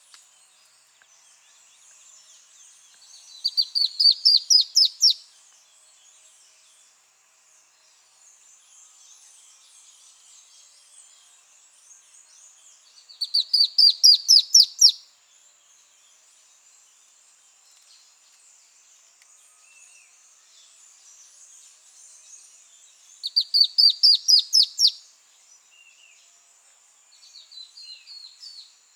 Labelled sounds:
Black-throated Antbird (Myrmophylax atrothorax)
- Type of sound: song